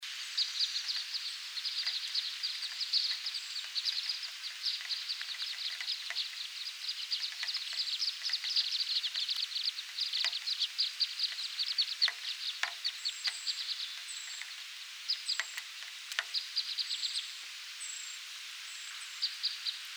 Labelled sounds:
Red Crossbill (Loxia curvirostra)
- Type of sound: call
- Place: Stewart, British Columbia, Canada
- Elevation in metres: 20
- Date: 2014-06-23 08:36